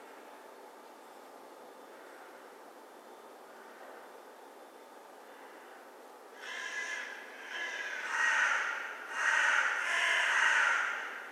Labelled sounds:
Hooded Crow (Corvus cornix)